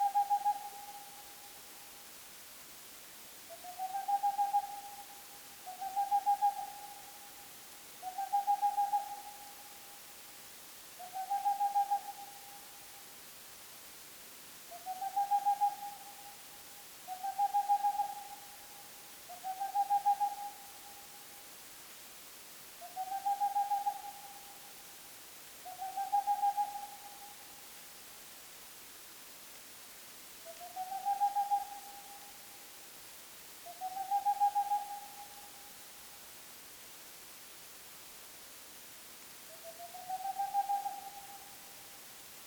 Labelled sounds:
Boreal Owl (Aegolius funereus)